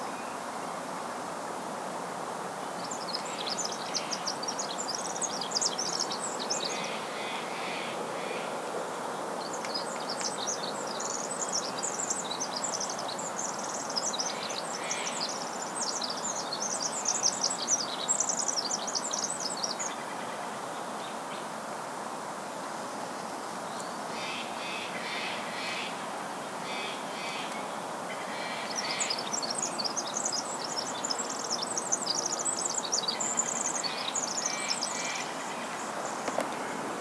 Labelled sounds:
Pacific Wren (Troglodytes pacificus)
- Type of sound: song
- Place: Marymoor Park, King County, Washington, United States
- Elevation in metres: 10
- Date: 2015-02-13 10:30
- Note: High Pass filter ran and amplified. Singing from an area that was sort of a peat bog marsh